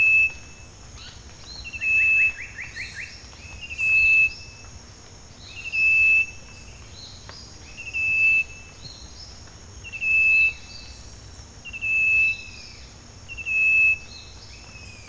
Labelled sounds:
Striped Wren-Babbler (Kenopia striata)